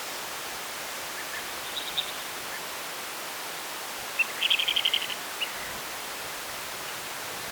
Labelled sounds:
Kentish Plover (Charadrius alexandrinus)
- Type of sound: flight call
- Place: Cabanas de Tavira (near Cabanas), Tavira, Faro, Portugal
- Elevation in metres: 0
- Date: 2019-05-04 11:56